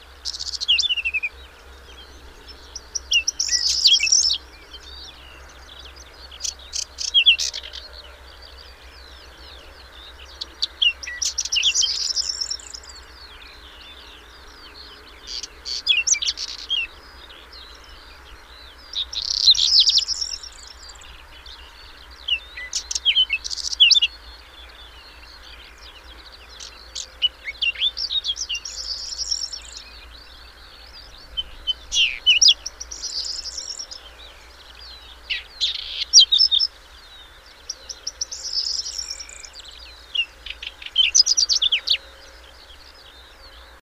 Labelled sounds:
Whinchat (Saxicola rubetra)
- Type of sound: song